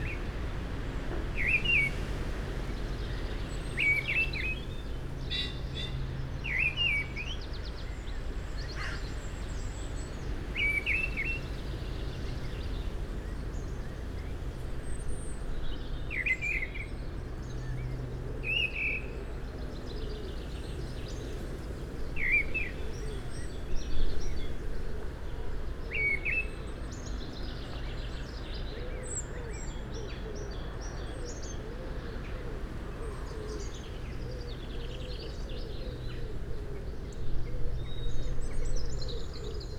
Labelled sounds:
Mistle Thrush (Turdus viscivorus)
- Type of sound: song
- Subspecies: viscivorus
- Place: Ryedale District (near Helperthorpe), North Yorkshire, England, United Kingdom
- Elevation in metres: 80
- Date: 2018-03-23 07:38
- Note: Mistle thrush song ... not filtered ... parabolic ... background noise